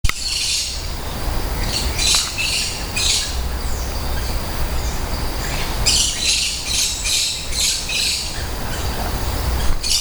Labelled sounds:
Maroon-bellied Parakeet (Pyrrhura frontalis)
- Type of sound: call
- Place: RPPN Serra Bonita, Camacan, Bahia., Brazil
- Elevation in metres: 850
- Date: 2015-07-28 14:15
- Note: Perched birds, not seen. The commonest parrots by voice in the higher altitudes of Serra Bonita, but still tough to see well